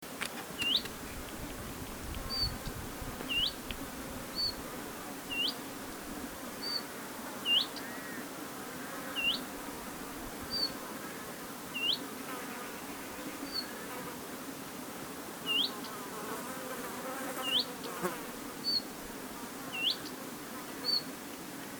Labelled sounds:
Common Redstart (Phoenicurus phoenicurus)
- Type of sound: alarm call
- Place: Zhalagash District, Kyzylorda Province, Kazakhstan
- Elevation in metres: 100
- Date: 2014-05-02 15:00